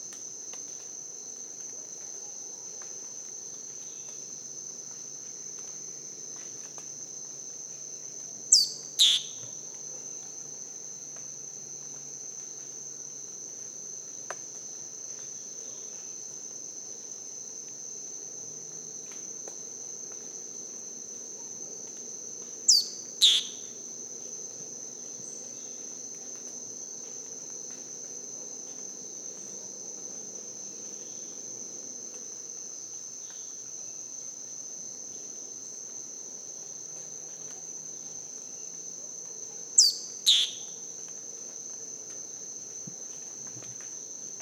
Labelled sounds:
Red-headed Manakin (Ceratopipra rubrocapilla)
- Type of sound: song